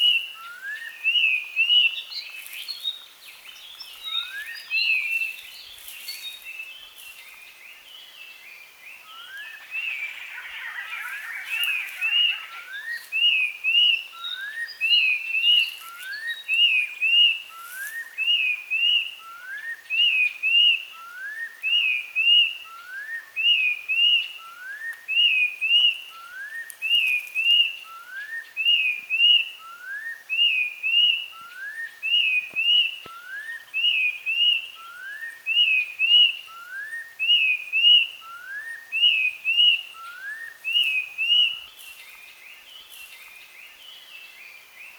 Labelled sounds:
Oriole Warbler (Hypergerus atriceps)
- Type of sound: song